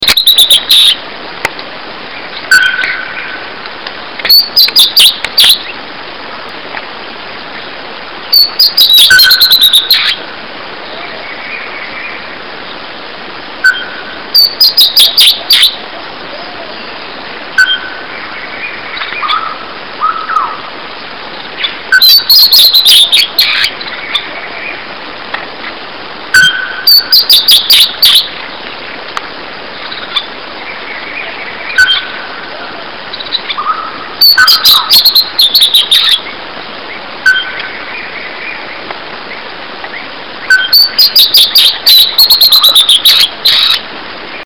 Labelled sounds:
Bertoni's Antbird (Drymophila rubricollis)
- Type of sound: call
- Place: Parque Nacional da Serra do Itajaí, Brazil
- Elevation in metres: 350
- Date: 2007-09-29 9:00